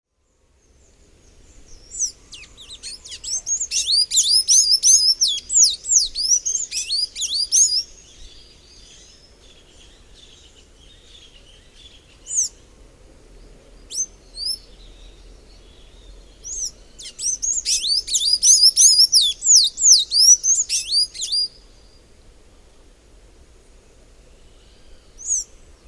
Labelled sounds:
Sayaca Tanager (Thraupis sayaca)
- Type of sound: song
- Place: Queimados, Rio de Janeiro, Brazil
- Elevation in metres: 40
- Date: 2020-09-15 08:00